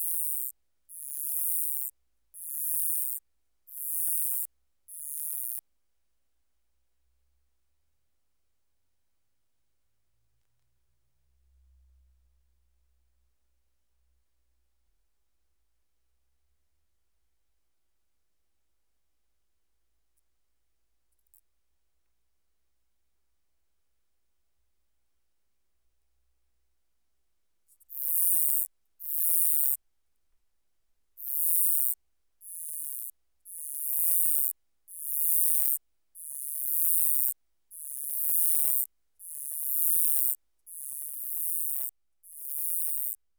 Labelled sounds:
Rough Saddle Bush-cricket (Uromenus rugosicollis)
- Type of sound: calling song